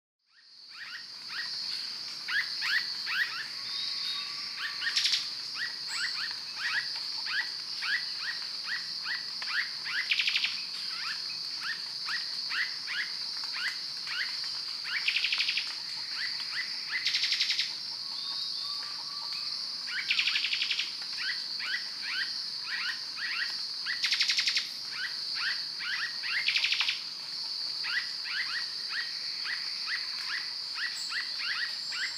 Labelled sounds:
Bluish-slate Antshrike (Thamnomanes schistogynus)
- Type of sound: call
- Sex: female, male
- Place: Rio Branco, Acre, Brazil
- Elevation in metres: 200
- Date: 2013-07-14 10:00